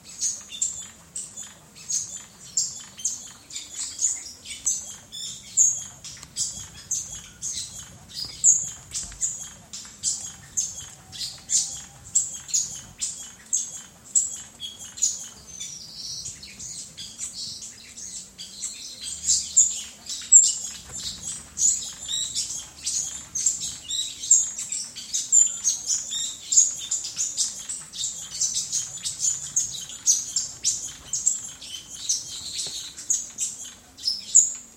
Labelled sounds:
Long-tailed Sabrewing (Pampa excellens)
- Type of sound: song